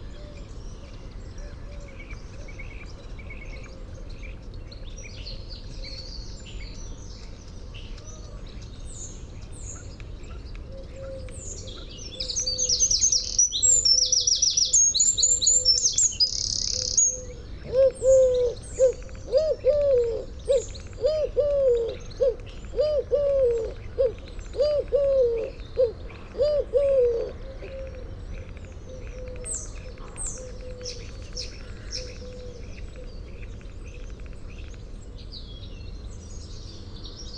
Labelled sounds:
Eurasian Collared Dove (Streptopelia decaocto)
- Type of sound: song